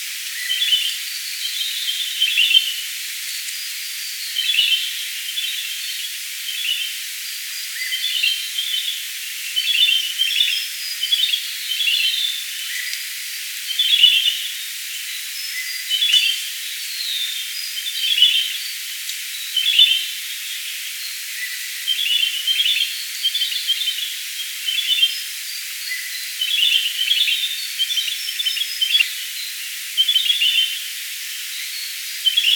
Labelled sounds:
Dapple-throat (Arcanator orostruthus)
- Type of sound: song